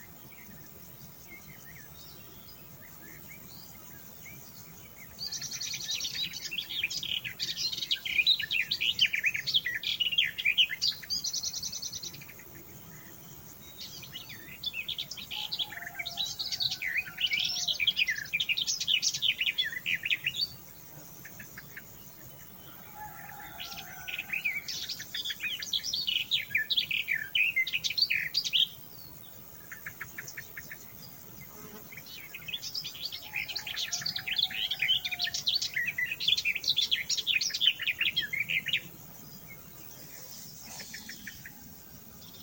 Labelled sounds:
Garden Warbler (Sylvia borin)
- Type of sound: song